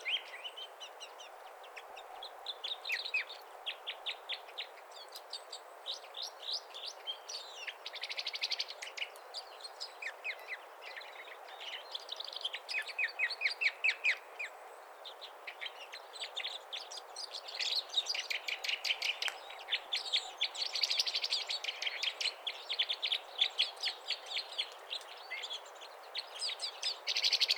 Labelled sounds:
Two-barred Crossbill (Loxia leucoptera)